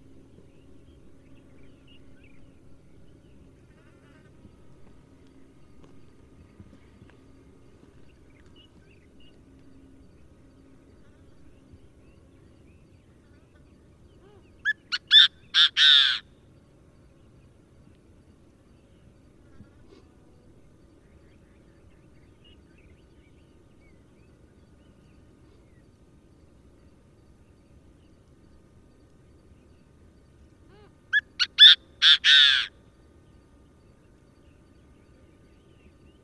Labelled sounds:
Chinese Francolin (Francolinus pintadeanus)
- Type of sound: song